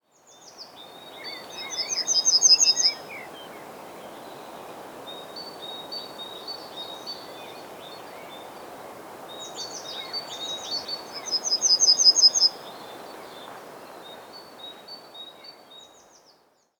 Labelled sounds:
Yellowhammer (Emberiza citrinella)
- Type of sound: song
- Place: Vuosaari, Helsinki, Uusimaa, Finland
- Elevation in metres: 20
- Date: 2022-04-20 11:20